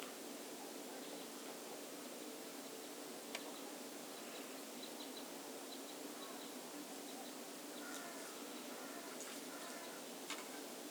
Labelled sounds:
Red Crossbill (Loxia curvirostra)
- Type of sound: call, flight call
- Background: Rook (Corvus frugilegus)
- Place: Knott End-on-Sea, Fylde, Lancashire, England, United Kingdom
- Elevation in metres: 0
- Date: 2021-04-11 07:05
- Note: N6. Recorded using a Sony PCM-M10 digital audio recorder. Edited using Audacity; high pass filter